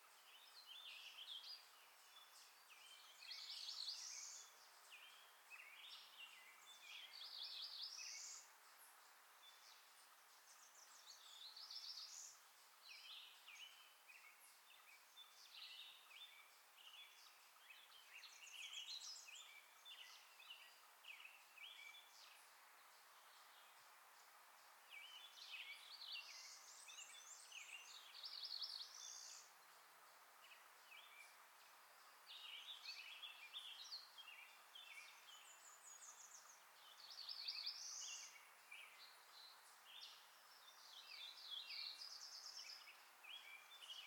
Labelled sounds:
Cerulean Warbler (Setophaga cerulea)
- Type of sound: song